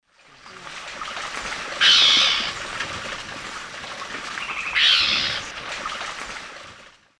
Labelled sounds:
Blackish Antbird (Cercomacroides nigrescens)
- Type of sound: call
- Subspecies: aequatorialis
- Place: Napo: lower Cordillera de los Huacamayos, Ecuador
- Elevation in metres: 1400